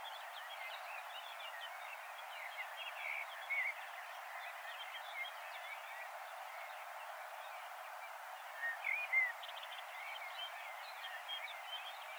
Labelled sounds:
Common Blackbird (Turdus merula)
- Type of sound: song